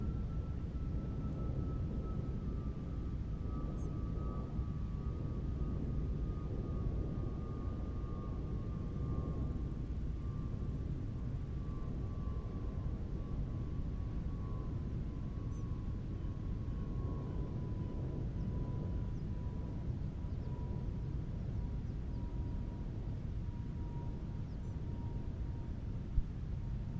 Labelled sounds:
Spotted Flycatcher (Muscicapa striata)
- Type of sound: flight call
- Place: Wellerlooi, Bergen, Limburg, Netherlands
- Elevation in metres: 30
- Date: 2019-08-26 09:18